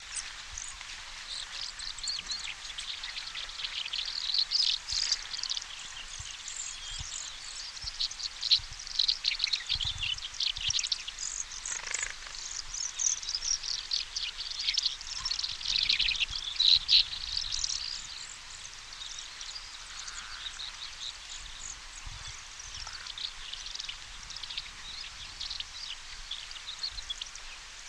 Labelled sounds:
Brewer's Sparrow (Spizella breweri)
- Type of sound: call, song
- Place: Sulphur springs valley, AZ, United States
- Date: 2007-02-18 11:00
- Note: ID certainty 100%. (Archiv. tape 500 side A track 356 seq. A)